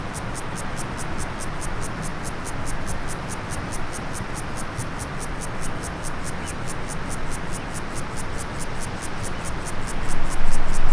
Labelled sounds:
Gomphocerus sibiricus
- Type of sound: calling song
- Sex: male
- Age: adult
- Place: Arrondissement de Briançon (near Ceillac), Hautes-Alpes, Provence-Alpes-Côte d'Azur, France
- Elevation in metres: 2200
- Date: 2023-07-25 13:00